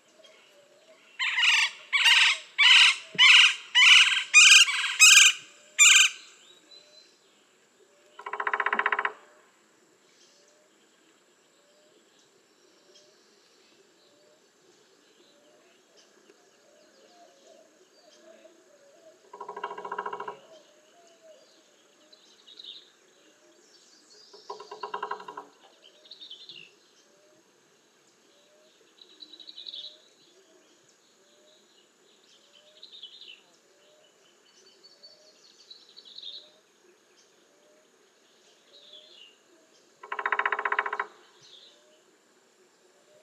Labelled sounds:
Gila Woodpecker (Melanerpes uropygialis)